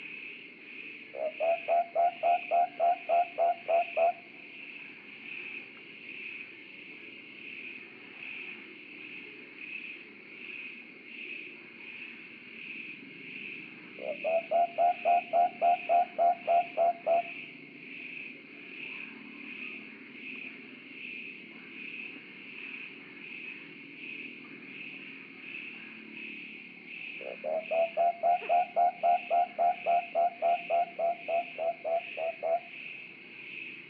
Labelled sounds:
Alor Boobook (Ninox plesseni)
- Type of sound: song
- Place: Alor Selatan, Kabupaten Alor, Nusa Tenggara Timur, Indonesia
- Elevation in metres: 1100
- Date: 2017-06-18 08:00